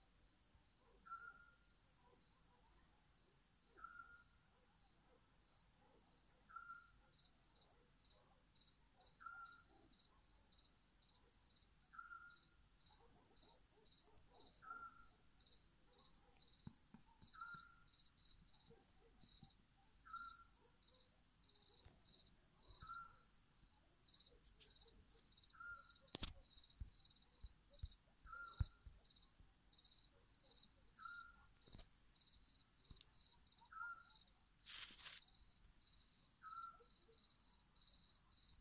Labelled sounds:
Eurasian Scops Owl (Otus scops)
- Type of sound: call